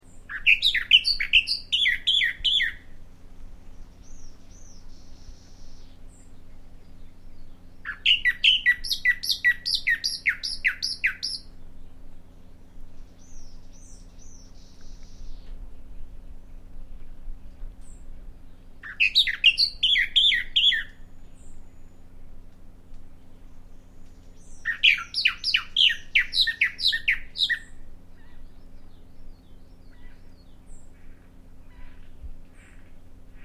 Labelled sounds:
Bahama Mockingbird (Mimus gundlachii)
- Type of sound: song
- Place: Andros, Bahamas
- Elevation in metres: 10
- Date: 2010-04-25 06:17